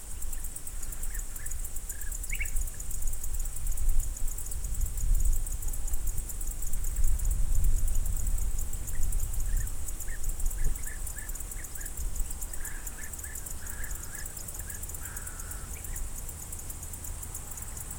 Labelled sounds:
European Bee-eater (Merops apiaster)